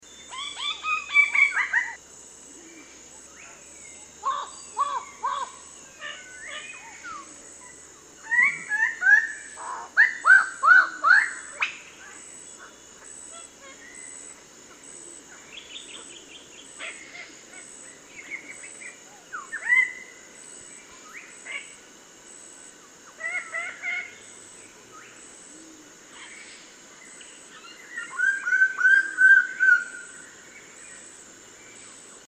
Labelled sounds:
King Bird-of-paradise (Cicinnurus regius)
- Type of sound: call
- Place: Taja, Papua, Indonesia
- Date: 2009-08-05